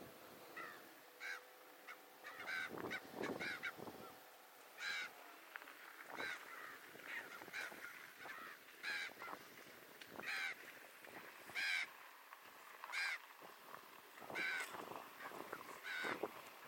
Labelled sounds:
Slender-billed Gull (Chroicocephalus genei)
- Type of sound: flight call
- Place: Étang du Fangassier, Saintes-Maries-de-la-Mer, Bouches-du-Rhône, Provence-Alpes-Côte d'Azur, France
- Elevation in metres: 0
- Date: 2019-04-07 13:00